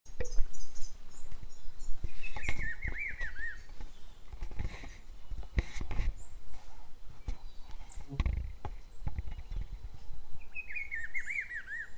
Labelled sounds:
Black-billed Peppershrike (Cyclarhis nigrirostris)
- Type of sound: song
- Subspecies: nigrirostris
- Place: El 18, Valle del Cauca, Colombia
- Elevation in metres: 2000
- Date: 2017-02-18 07:00